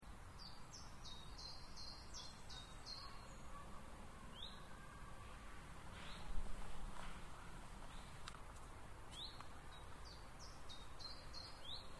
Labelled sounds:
Common Chiffchaff (Phylloscopus collybita)
- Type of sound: song
- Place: Netherlands Cromvliet, Rijswijk, ZH, Netherlands
- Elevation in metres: -3
- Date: 2009-07-10 21:00